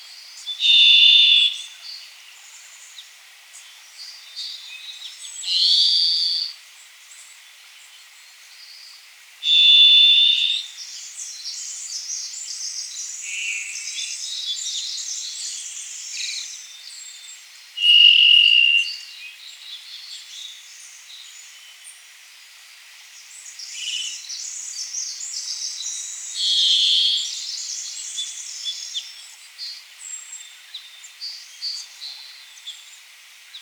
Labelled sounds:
Varied Thrush (Ixoreus naevius)
- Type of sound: song